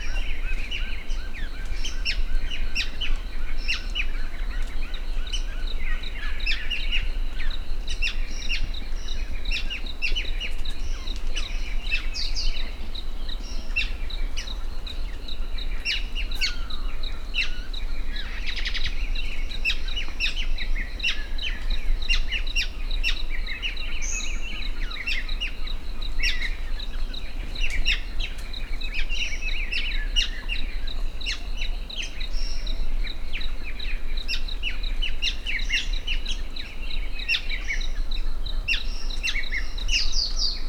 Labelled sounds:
Ferruginous Antbird (Drymophila ferruginea)
- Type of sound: call
- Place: Macarani, Bahia, Brazil
- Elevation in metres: 320
- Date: 2016-09-18 10:00